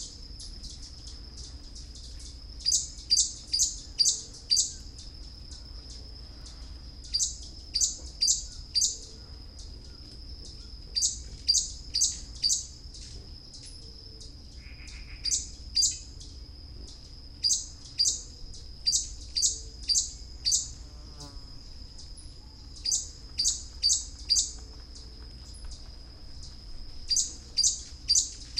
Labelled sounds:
Brown Violetear (Colibri delphinae)
- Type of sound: call